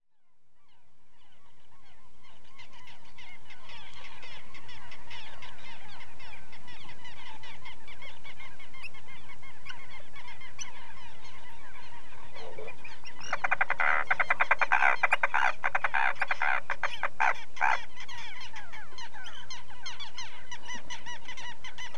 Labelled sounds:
Little Gull (Hydrocoloeus minutus)
- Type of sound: call
- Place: Robertsfors Ö, Robertsfors Municipality, Västerbottens län, Sweden
- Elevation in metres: 0
- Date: 2021-07-04 00:00